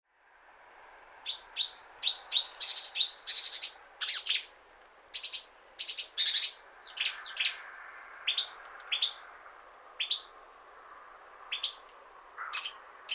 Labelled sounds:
Marsh Warbler (Acrocephalus palustris)
- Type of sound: song
- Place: Gmina Kozłowo (near Gołębiewo), nidzicki, warmińsko-mazurskie, Poland
- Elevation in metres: 160
- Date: 2015-06-19 23:00